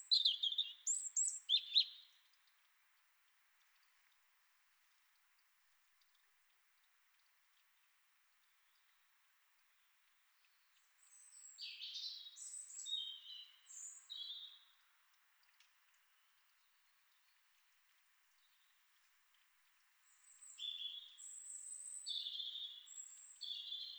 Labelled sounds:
European Robin (Erithacus rubecula)
- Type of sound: song